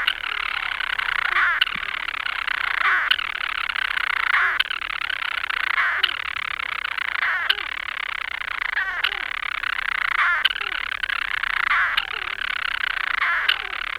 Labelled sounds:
European Storm Petrel (Hydrobates pelagicus)